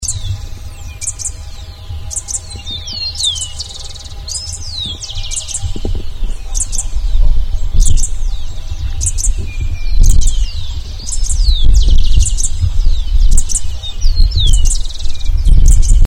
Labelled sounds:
Lesser Violetear (Colibri cyanotus)
- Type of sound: song
- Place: San Bernardo (Cundinamarca), Colombia
- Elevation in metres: 2500
- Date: 2008-08-03 07:00